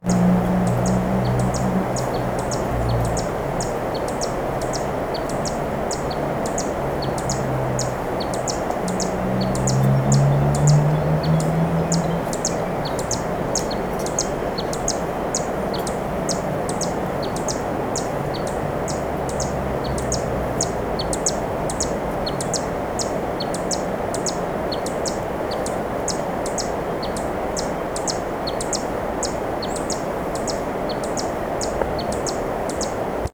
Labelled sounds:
Mexican Violetear (Colibri thalassinus)
- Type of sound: song
- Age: adult
- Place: Localidad Cuarto Dínamo, Mexico
- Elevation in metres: 3100
- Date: 2024-02-11 08:30